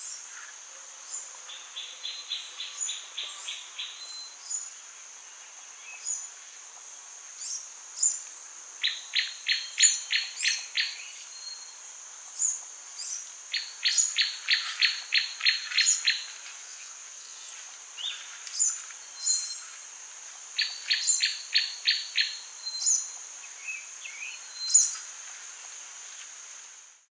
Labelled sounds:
Little Green Sunbird (Anthreptes seimundi)
- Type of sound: call